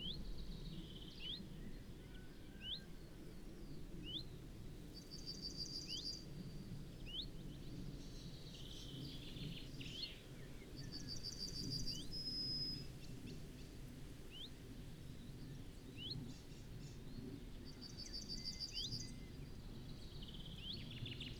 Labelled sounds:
Common Chiffchaff (Phylloscopus collybita)
- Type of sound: call
- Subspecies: collybita
- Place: Ryedale District (near Helperthorpe), North Yorkshire, England, United Kingdom
- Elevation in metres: 80
- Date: 2022-06-05 07:41